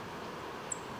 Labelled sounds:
Song Thrush (Turdus philomelos)
- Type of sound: nocturnal flight call
- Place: Théville, Manche, Normandie, France
- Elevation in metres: 70
- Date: 2020-04-10 04:00